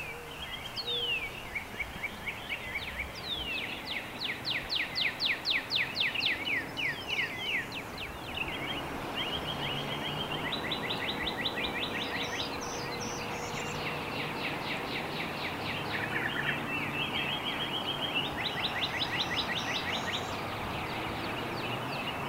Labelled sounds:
Northern Cardinal (Cardinalis cardinalis)
- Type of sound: song